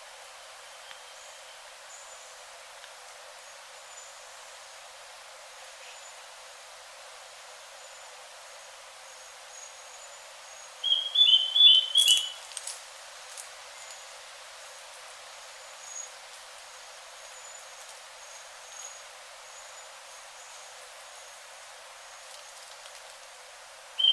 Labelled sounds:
Willis's Antbird (Cercomacroides laeta)